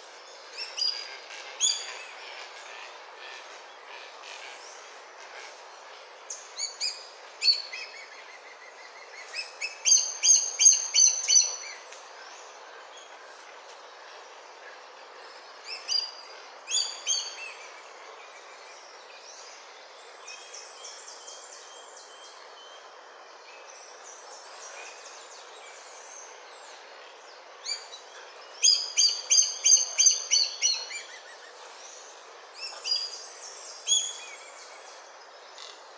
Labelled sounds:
Common Black Hawk (Buteogallus anthracinus)
- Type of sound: song